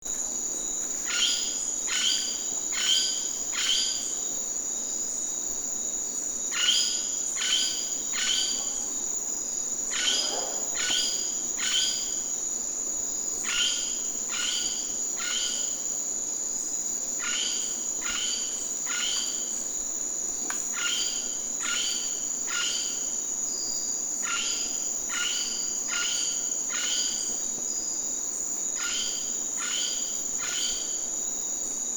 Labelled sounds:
Blue-headed Parrot (Pionus menstruus)
- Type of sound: call
- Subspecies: reichenowi
- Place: RPPN Estação Veracel, Porto Seguro, Bahia, Brazil
- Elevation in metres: 90
- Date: 2014-06-04 06:30